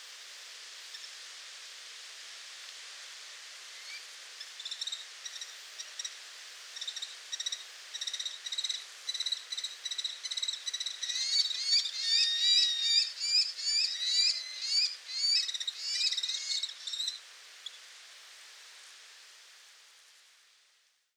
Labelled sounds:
Red-footed Falcon (Falco vespertinus)